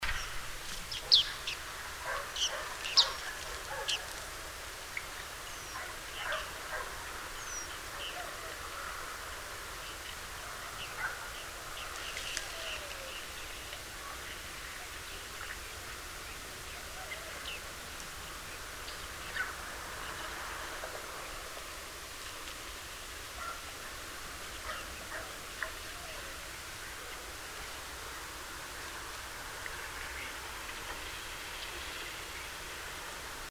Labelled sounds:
Bearded Reedling (Panurus biarmicus)
- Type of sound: flight call
- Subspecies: biarmicus
- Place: Stawy w miejscowości Wilga, Ponds in Golden Oriole village, Poland
- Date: 2012-10-28 16:00
- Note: ssp. probable